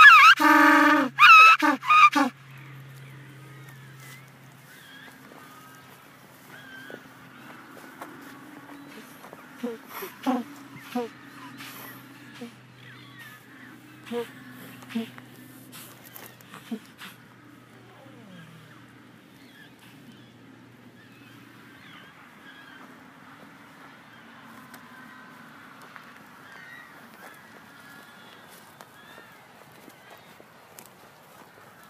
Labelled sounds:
African Penguin (Spheniscus demersus)
- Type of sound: call